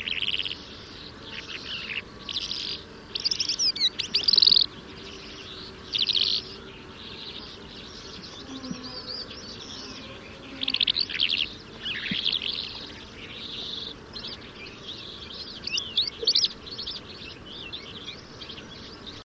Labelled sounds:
Calandra Lark (Melanocorypha calandra)
- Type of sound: song